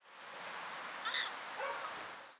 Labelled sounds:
Common Gull (Larus canus)
- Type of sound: flight call
- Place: Tychy, Tychy, śląskie, Poland
- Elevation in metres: 260
- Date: 2020-02-09 14:10
- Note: City park with ponds, high pass filter 1000 Hz 12 dB, ZOOM H1n